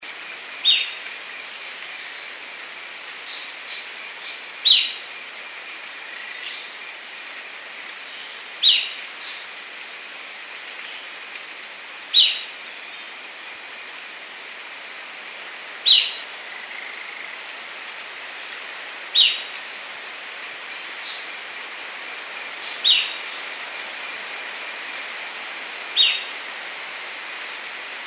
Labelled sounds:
Yellow-throated Spadebill (Platyrinchus flavigularis)
- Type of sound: call
- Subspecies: vividus
- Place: Parque Nacional Yacambú, Lara, Venezuela
- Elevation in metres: 1800
- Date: 2006-08-05 06:30